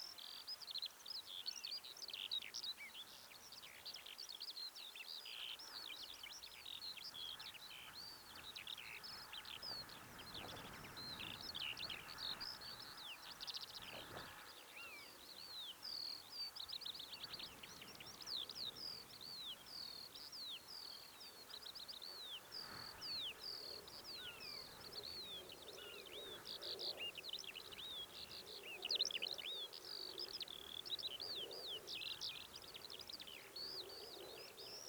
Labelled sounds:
Eurasian Skylark (Alauda arvensis)
- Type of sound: song